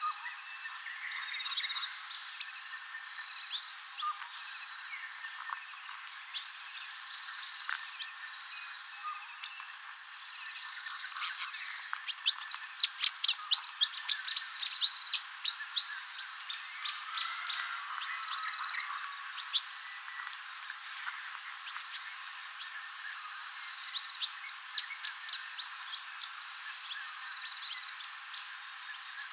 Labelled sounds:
Pin-tailed Whydah (Vidua macroura)
- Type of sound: song
- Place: Mainaro, Kibale National Park, Kamwenge, Western Region, Uganda
- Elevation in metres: 1200
- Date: 2013-03-18 07:30
- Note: Male singing in the presence of four females. Same individual as XC137937